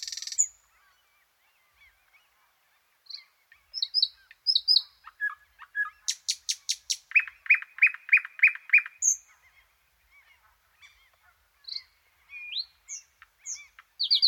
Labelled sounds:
Thrush Nightingale (Luscinia luscinia)
- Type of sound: song